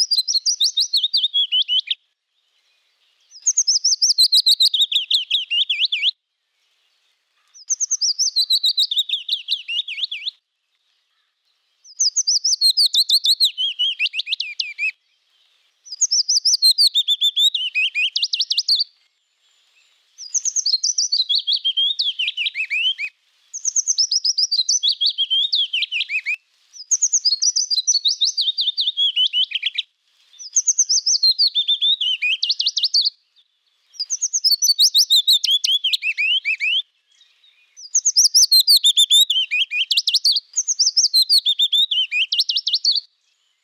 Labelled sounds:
Willow Warbler (Phylloscopus trochilus)
- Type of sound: song